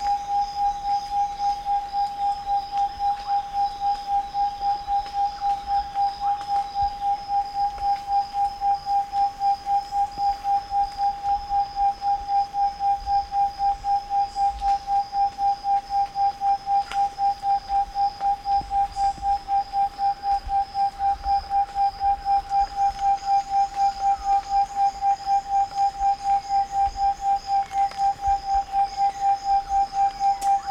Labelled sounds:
Piping Bellbird (Ornorectes cristatus)
- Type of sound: song